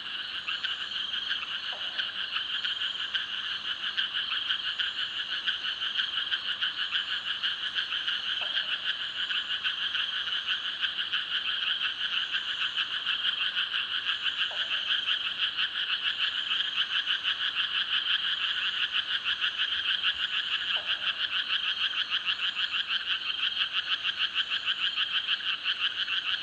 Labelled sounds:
Broad-palmed Frog (Litoria latopalmata)
- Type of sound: advertisement call